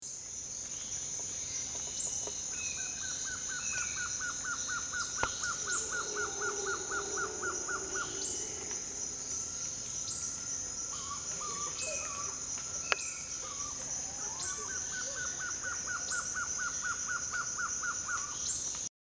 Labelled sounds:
Gartered Trogon (Trogon caligatus)
- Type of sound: song
- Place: Pipeline road - begin, Panama
- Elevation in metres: 70
- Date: 2013-04-24 07:45